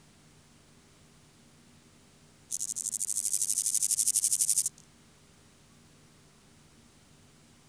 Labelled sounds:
Lesser Mottled Grasshopper (Stenobothrus stigmaticus)
- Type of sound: calling song
- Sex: male
- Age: adult
- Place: N.P.Veluwezoom, Beekhuizerhei, Netherlands
- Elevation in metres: 85
- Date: 1992-09-09
- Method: studio recording
- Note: op 1.00